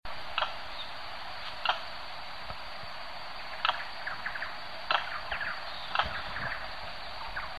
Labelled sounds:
Limpkin (Aramus guarauna)
- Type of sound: call
- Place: Pantanal do Miranda - MS, Brazil
- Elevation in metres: 100
- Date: 2010-05-18 11:52